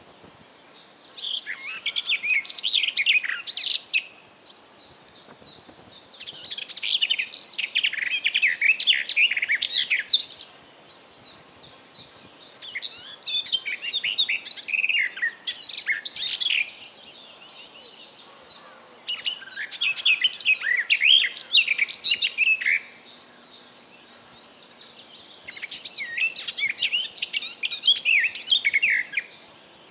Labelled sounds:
Garden Warbler (Sylvia borin)
- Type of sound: song
- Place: Kalmthout, Antwerpen, Vlaanderen, Belgium
- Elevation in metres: 20
- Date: 2021-05-11 00:00